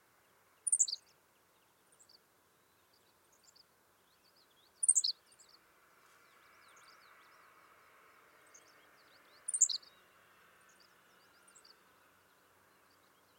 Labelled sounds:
Henslow's Sparrow (Centronyx henslowii)
- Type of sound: song